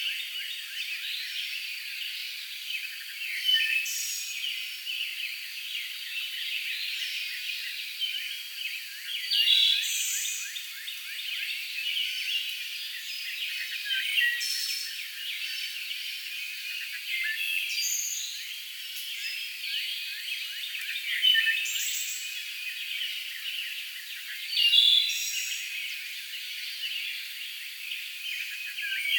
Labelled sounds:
Wood Thrush (Hylocichla mustelina)
- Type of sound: song
- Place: Hendrix Habitat - Fairview, Williamson County, Tennessee, United States
- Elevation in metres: 260
- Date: 2020-05-25 05:00
- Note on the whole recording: Autorecorded on AudioMoth recorder